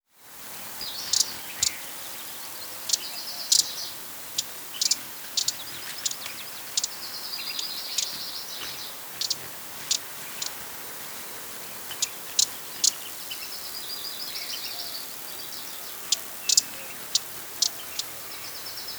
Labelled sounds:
Broad-billed Hummingbird (Cynanthus latirostris)
- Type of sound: flight call
- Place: Madera Canyon, Santa Cruz Co., Arizona, United States
- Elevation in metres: 1500
- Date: 2022-05-04 05:20